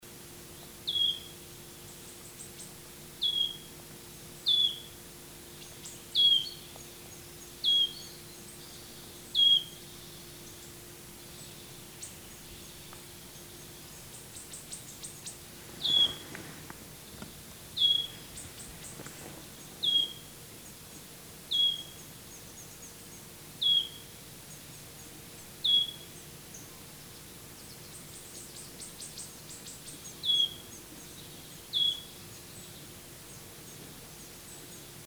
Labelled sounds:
Wood Warbler (Phylloscopus sibilatrix)
- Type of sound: call
- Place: Hallands Väderö, Sweden
- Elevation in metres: 10
- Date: 2011-05-02